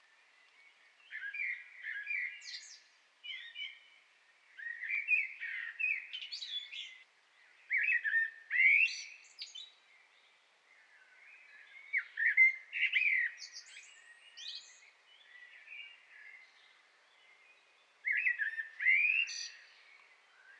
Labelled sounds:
Common Blackbird (Turdus merula)
- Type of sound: song